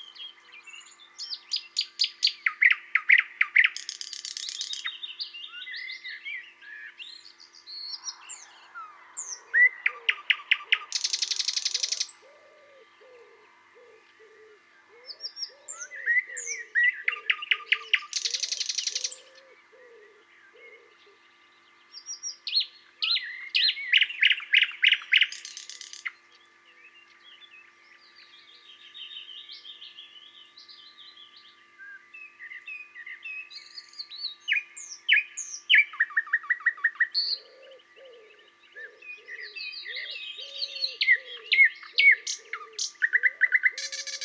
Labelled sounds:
Thrush Nightingale (Luscinia luscinia)